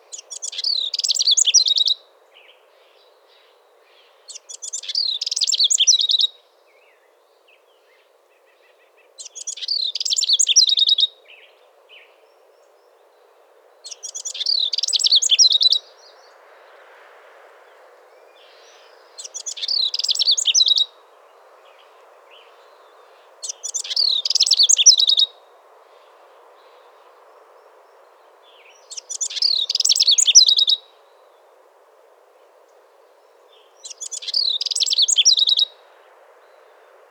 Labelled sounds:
House Wren (Troglodytes aedon)
- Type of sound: song